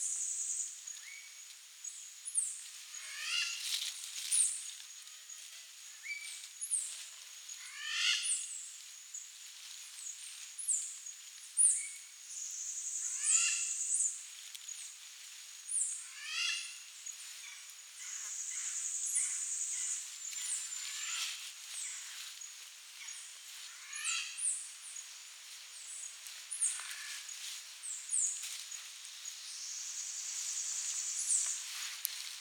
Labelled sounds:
Black-billed Amazon (Amazona agilis)
- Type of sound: call